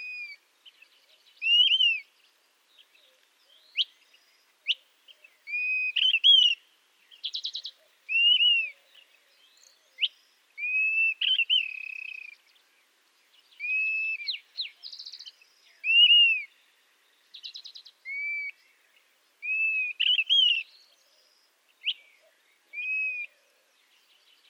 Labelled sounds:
Dusky-capped Flycatcher (Myiarchus tuberculifer)
- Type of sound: dawn song